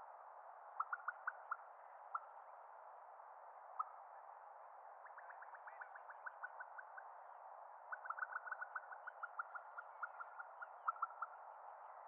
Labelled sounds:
Moustached Turca (Pteroptochos megapodius)